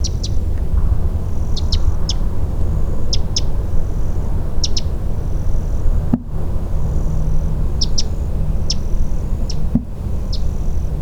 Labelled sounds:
Sedge Wren (Cistothorus stellaris)
- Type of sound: call
- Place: Capitola, Leon County, Florida, United States
- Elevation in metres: 20
- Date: 2024-01-04 15:30
- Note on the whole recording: Unmodified two consecutive recordings (with 1 second break after first) of unseen bird in dense grass beside trail. Begins with chips before it launches into a series of chatters that progress to rasps, with a few interspersed chips and churts. Sunny, temp. in 50s, slight breeze. Likely affected by my receiving a phone call at the end of the first recording, during which time I stepped a few feet from the first site, possibly coming closer to the bird. (Initially used the scientific name Cistothorus platensis, from Sibley 2014, then changed to Cistothorus stellaris as described in Birds of the World.)